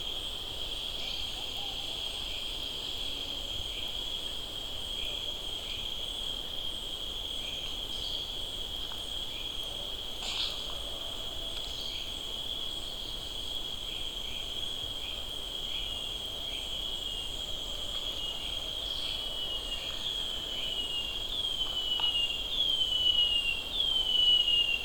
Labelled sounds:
Brown-headed Greenlet (Hylophilus brunneiceps)
- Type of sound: song